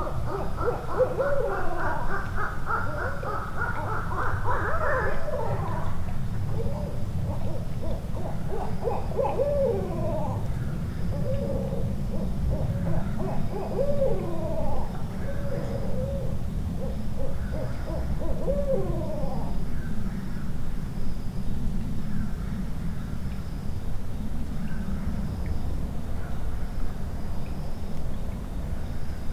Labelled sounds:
Barred Owl (Strix varia)